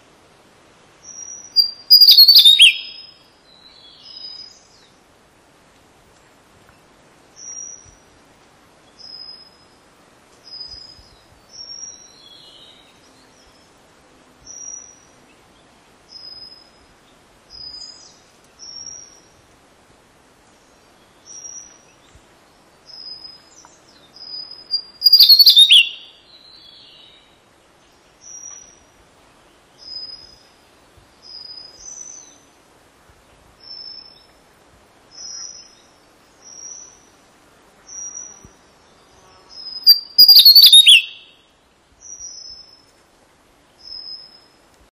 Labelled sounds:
Javan Tesia (Tesia superciliaris)
- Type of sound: song